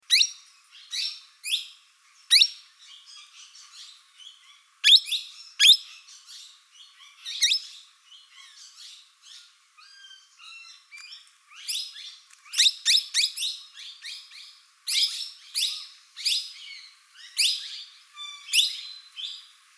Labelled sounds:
Plum-headed Parakeet (Psittacula cyanocephala)
- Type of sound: call, song
- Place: Aldona, North Goa, Goa, India
- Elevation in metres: 0
- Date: 2012-07-29 09:14